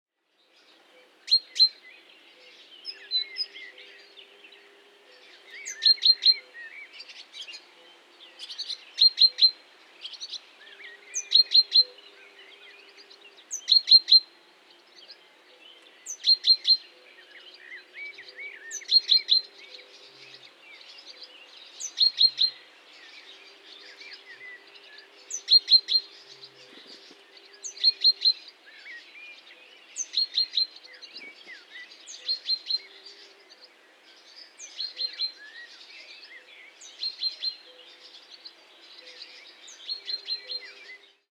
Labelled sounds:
Great Tit (Parus major)
- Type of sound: call
- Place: Sala Municipality, Västmanland County, Sweden
- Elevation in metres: 60
- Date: 2022-06-06 05:00